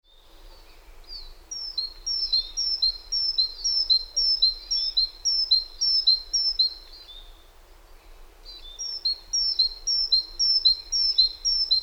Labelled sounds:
Great Tit (Parus major)
- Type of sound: song
- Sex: male
- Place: Gmina Lipowiec Kościelny, mławski, mazowieckie, Poland
- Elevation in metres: 170
- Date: 2017-03-11 08:00